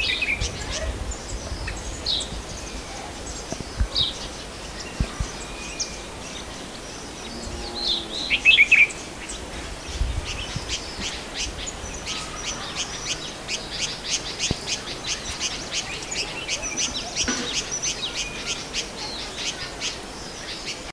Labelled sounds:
Himalayan Bulbul (Pycnonotus leucogenys)